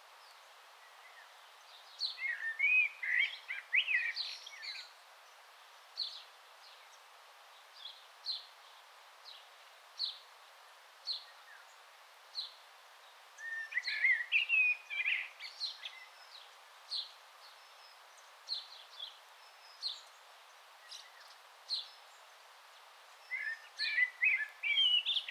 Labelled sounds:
Common Blackbird (Turdus merula)
- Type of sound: song